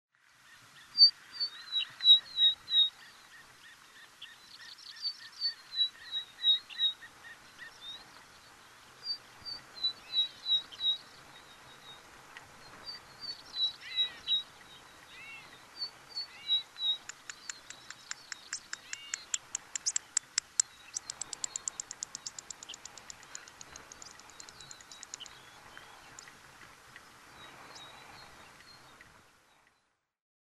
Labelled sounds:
Wing-snapping Cisticola (Cisticola ayresii)
- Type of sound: display flight
- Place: Chelmsford Nature Reserve, Kwazulu-Natal, South Africa
- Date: 2014-10-26 08:00